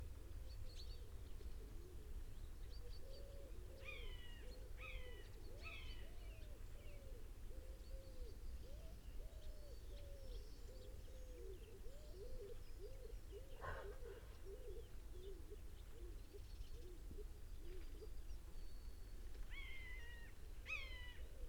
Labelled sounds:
Common Buzzard (Buteo buteo)
- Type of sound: call, flight call
- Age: juvenile
- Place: Ryedale District (near West Lutton), North Yorkshire, England, United Kingdom
- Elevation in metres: 100
- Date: 2018-07-24 06:52
- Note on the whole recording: Buzzard call ... not filtered ... parabolic ... background noise